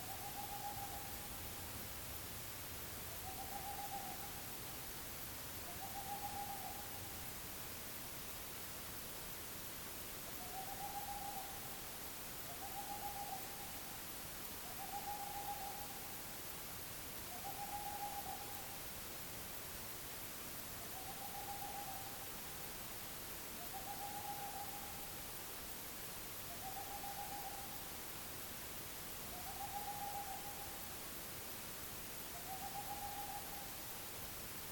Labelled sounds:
Boreal Owl (Aegolius funereus)
- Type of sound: song